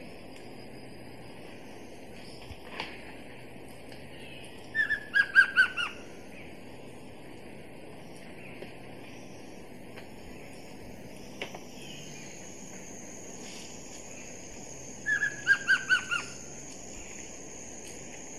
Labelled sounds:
Collared Trogon (Trogon collaris)
- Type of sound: song